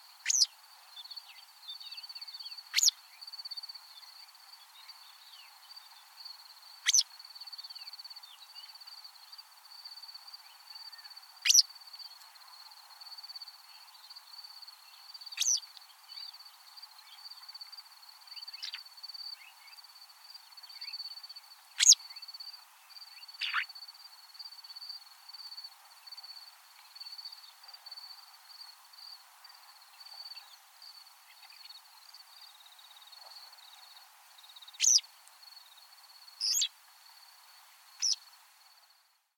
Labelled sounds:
Citrine Wagtail (Motacilla citreola)